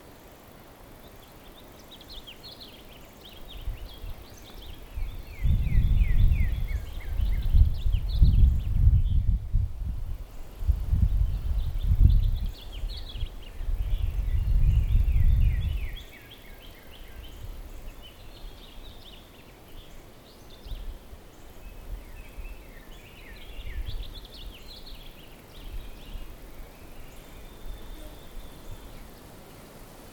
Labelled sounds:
Northern Cardinal (Cardinalis cardinalis)
- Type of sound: song